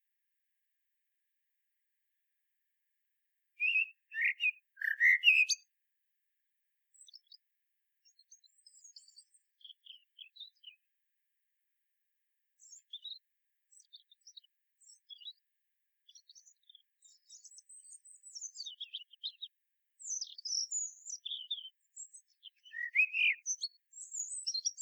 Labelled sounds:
Common Blackbird (Turdus merula)
- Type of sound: song